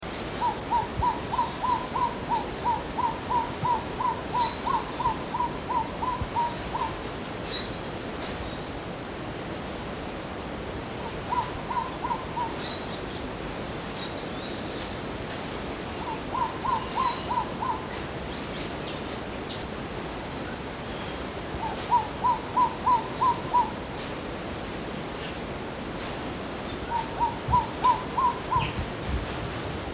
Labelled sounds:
Makira Honeyeater (Meliarchus sclateri)
- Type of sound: song
- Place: Hauta, Makira, Solomon Islands
- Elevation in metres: 500
- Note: co-ordinates approximate